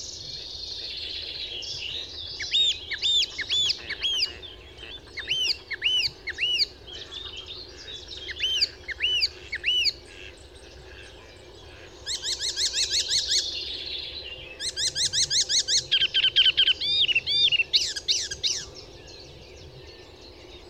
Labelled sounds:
Icterine Warbler (Hippolais icterina)
- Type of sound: song